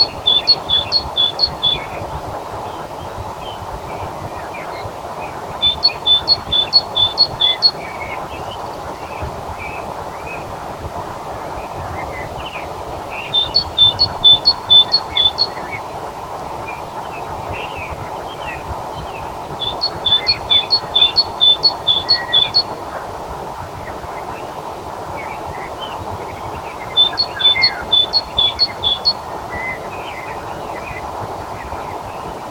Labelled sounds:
Great Tit (Parus major)
- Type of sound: song